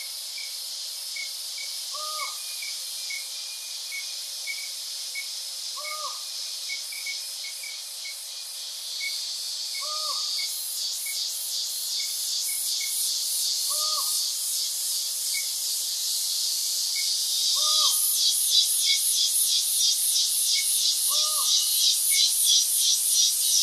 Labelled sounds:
Collared Forest Falcon (Micrastur semitorquatus)
- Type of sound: song